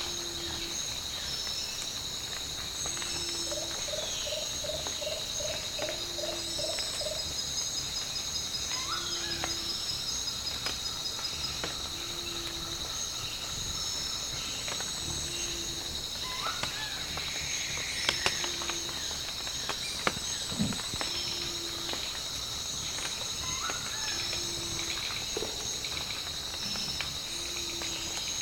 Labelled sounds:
Lemon-throated Barbet (Eubucco richardsoni)